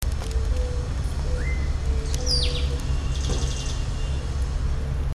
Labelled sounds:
Scrub Blackbird (Dives warczewiczi)
- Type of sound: song
- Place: Lima, grounds of Museo de Historia Natural, Peru
- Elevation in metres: 100